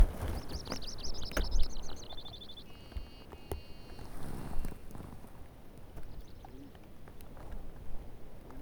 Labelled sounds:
Ochre-breasted Pipit (Anthus nattereri)
- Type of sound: song
- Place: São Roque de Minas, Minas Gerais, Brazil
- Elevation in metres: 1500
- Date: 2019-10-24 10:07